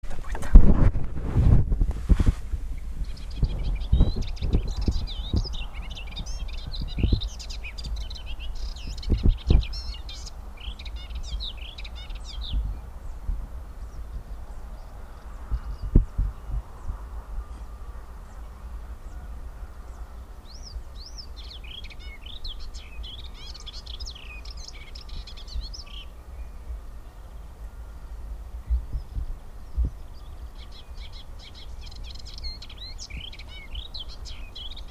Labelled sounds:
Melodious Warbler (Hippolais polyglotta)
- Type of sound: call, song
- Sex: male
- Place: vereda de las plateras, los palacios, sevilla, andalucía, Spain
- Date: 2014-05-06